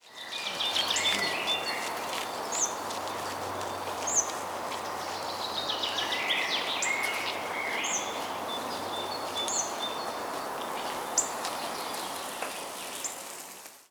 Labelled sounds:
Hawfinch (Coccothraustes coccothraustes)
- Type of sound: call
- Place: Puotila, Helsinki, Uusimaa, Finland
- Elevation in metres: 0
- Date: 2020-04-13 11:30